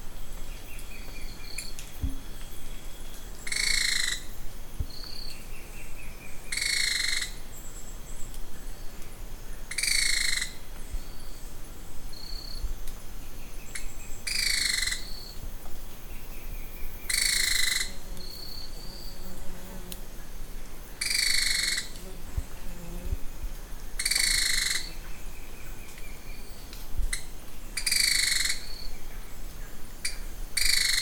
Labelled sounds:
Helmeted Pygmy Tyrant (Lophotriccus galeatus)